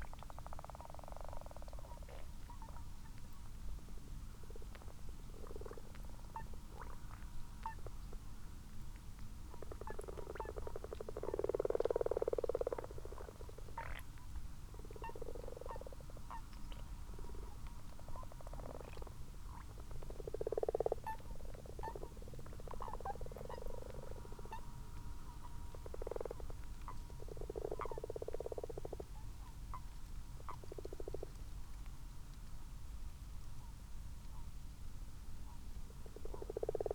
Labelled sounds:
Common Frog (Rana temporaria)
- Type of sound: advertisement call